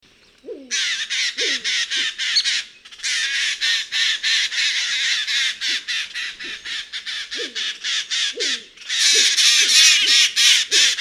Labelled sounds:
San Blas Jay (Cyanocorax sanblasianus)
- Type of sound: call
- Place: Barranca El Choncho, Jalisco, Mexico
- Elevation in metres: 340
- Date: 2015-05-29 06:20
- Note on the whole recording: calls from a flock mobbing the same owl as in XC265113, with now up to eight jays involved. The owl, and the jays, had moved to a point closer to the ground in the bottom of the drainage